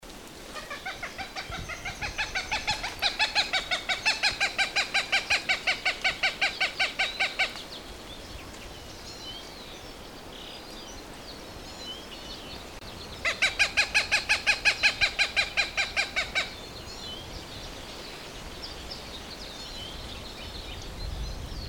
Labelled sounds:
Cooper's Hawk (Accipiter cooperii)
- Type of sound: call
- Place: Mexico Meling Ranch, Sierra San Pedro Martir, Baja California, Mexico
- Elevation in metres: 600
- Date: 2006-05-08